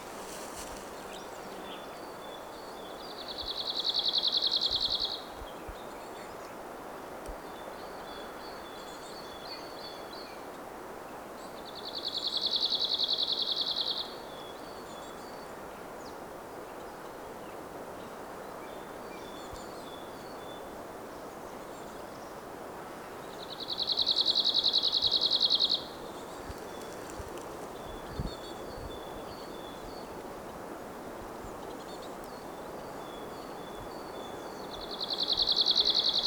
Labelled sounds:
Arctic Warbler (Phylloscopus borealis)
- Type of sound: song